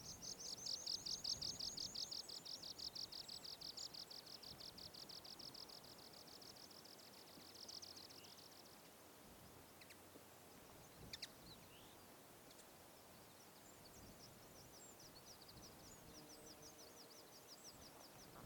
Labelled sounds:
European Rock Pipit (Anthus petrosus)
- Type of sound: song